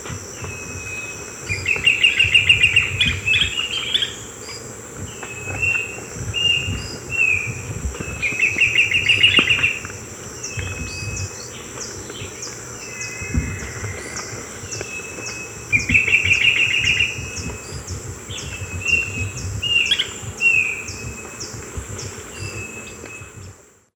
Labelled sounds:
Dusky Antbird (Cercomacroides tyrannina)
- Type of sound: duet